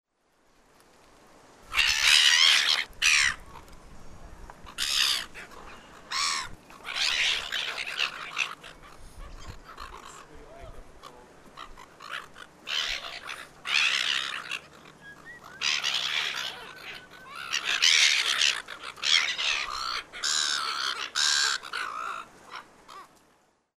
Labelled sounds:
Silver Gull (Chroicocephalus novaehollandiae)
- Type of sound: call, flight call
- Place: Cairns, Queensland, Australia
- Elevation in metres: 0
- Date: 2015-08-20 16:30
- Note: habitat: urban park behaviour: birds fighting for food